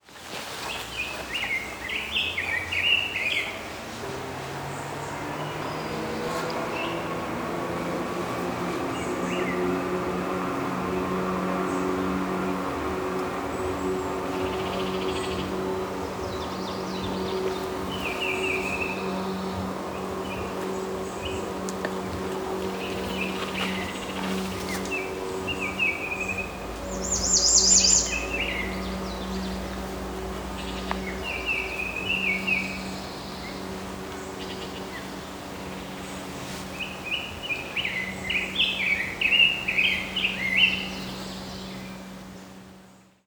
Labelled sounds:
Rose-breasted Grosbeak (Pheucticus ludovicianus)
- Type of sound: song
- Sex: male
- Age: adult
- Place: Petenwell Cty Park, Adams County, Wisconsin, United States
- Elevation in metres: 280
- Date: 2023-06-21 10:26